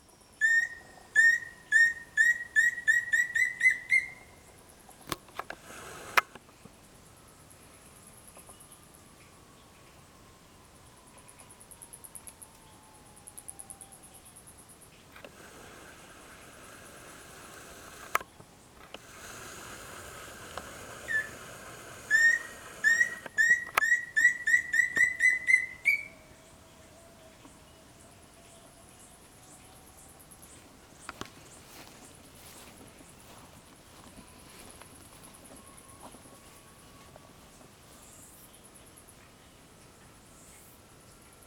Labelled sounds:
Chestnut-naped Antpitta (Grallaria nuchalis)
- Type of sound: song
- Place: Riosucio, Caldas, Colombia
- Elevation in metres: 2800
- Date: 2018-12-01 02:00